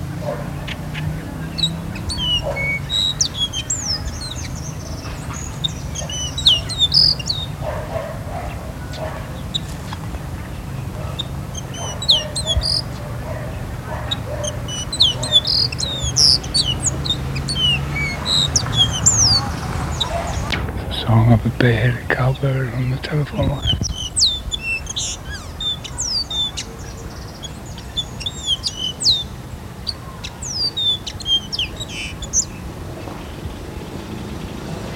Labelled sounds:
Greyish Baywing (Agelaioides badius)
- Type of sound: song